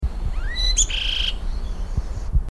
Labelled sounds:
Bronze-green Euphonia (Euphonia mesochrysa)
- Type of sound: song
- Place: El Chaco, Ecuador
- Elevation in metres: 1500
- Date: 2005-02-28 14:00